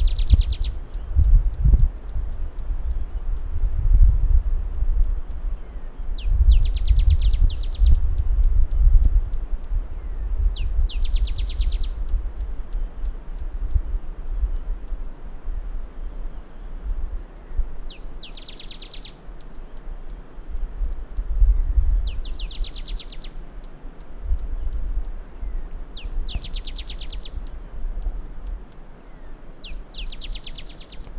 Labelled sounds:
Cinnamon Bracken Warbler (Bradypterus cinnamomeus)
- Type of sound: song